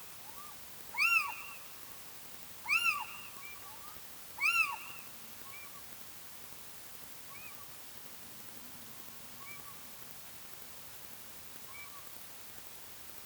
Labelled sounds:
Little Owl (Athene noctua)